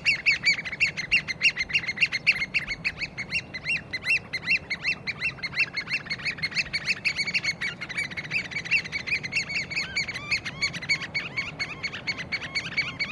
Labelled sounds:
Variable Oystercatcher (Haematopus unicolor)
- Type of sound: call